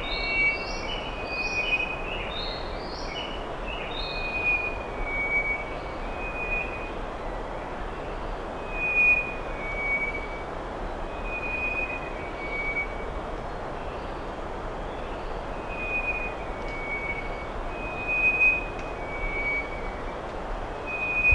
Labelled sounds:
Chestnut-breasted Wren (Cyphorhinus thoracicus)
- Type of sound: song